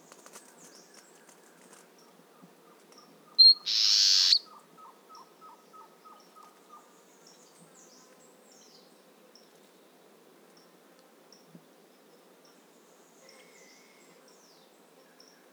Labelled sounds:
Ochre-rumped Antbird (Drymophila ochropyga)
- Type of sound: song
- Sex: male
- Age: adult
- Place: Mata da torre, Brazil
- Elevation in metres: 1100
- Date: 2023-09-16 09:50